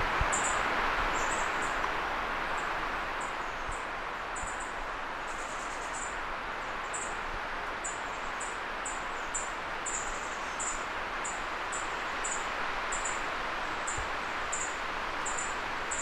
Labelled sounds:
Orange-crowned Warbler (Leiothlypis celata)